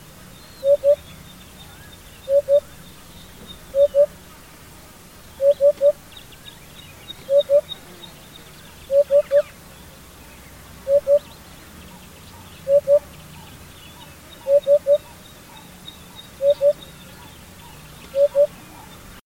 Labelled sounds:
African Hoopoe (Upupa africana)
- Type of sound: call